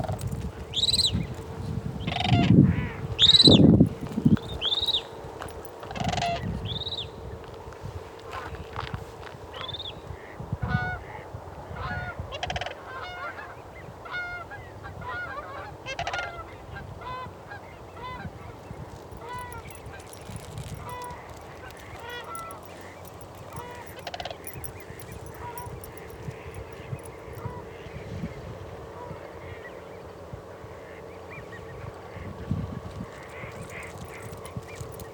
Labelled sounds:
Sandhill Crane (Antigone canadensis)